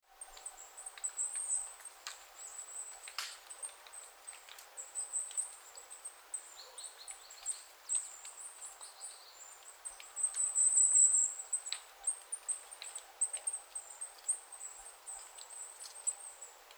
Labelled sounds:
Goldcrest (Regulus regulus)
- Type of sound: call
- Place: Gmina Iłowo-Osada (near Iłowo-Osada), Działdowo County, Warmian-Masurian Voivodeship, Poland
- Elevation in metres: 160
- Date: 2016-12-21 09:30